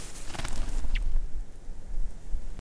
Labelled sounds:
Song Thrush (Turdus philomelos)
- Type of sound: call
- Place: Inishbofin, County Galway, Ireland
- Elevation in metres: 20
- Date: 2014-12-08 14:00
- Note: Song Thrushes encountered on Inishbofin, Co. Galway are fascinating because - as far as I can determine - the local breeding population (of around 8-10 pairs, a huge increase from just two pairs as recently as 2007-2012 and due to the removal of Magpies) leaves the island during late summer and is 'replaced' by winter visitors from elsewhere. Where 'elsewhere' is, I do not know. However, most influxes (of up to 20 in a day, although normally fewer than that) occur in late October and seem to synchronise with movements across southern Britain, the origin of which appears to be the near Continent. So, to make an educated guess, the Song Thrushes that start to arrive during autumn and still continue into at least early December, are probably a combination of British and European. Although further conjecture, I find that the 'immigrants' are subtly but discernibly different in that their upperparts are warmer brown (almost with a hint of olive) and, at a distance, the overall look of the bird has a kind of 'golden glow'. The Song Thrushes that breed on Inishbofin are a colder, more earth-brown above and seem swarthier below on account of more profuse spotting that 'deadens' the brightness of the underparts and eliminates any chance of a golden glow. But back to the calls! Over at least two autumns, I have heard hard notes from restless immigrants that I do not hear throughout the breeding season. However, often a flushed Song Thrush or one that deliberately flies away at the approach of a person or cat, remains silent. Occasionally the standard abrupt high-pitched 'tx' flight call is given - a call that I associate with Song Thrush throughout the year in any part of its Irish range (XC202019). However, immigrants on Inishbofin often do not utter the 'tx' as they fly off but instead may give a single (or in a short series) hard 'chup' note. On this recording, a Song Thrush that was feeding among grassland near a stone wall decided to fly. It was not disturbed by me. You can hear its wings whirr and then a single hard 'chup'. Although the monosyllable is reminiscent of Blackbird, once amalgamated into a salvo of three or four notes - and delivered with gusto - the net effect is quite arresting and could suggest Ring Ouzel (although less hard, less loud and less far-carrying)